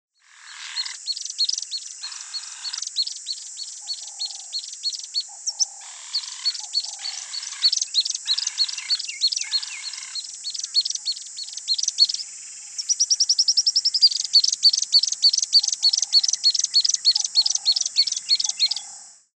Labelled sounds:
Burnt-necked Eremomela (Eremomela usticollis)
- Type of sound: song
- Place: Omaruru area east, Namibia
- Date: 2016-11-11 11:00